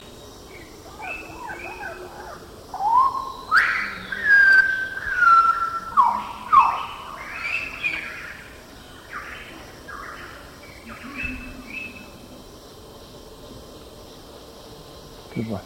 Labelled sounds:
Pale-billed Sicklebill (Drepanornis bruijnii)
- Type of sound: song
- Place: Waropen Atas, Papua, Indonesia
- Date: 2007-05-02 08:55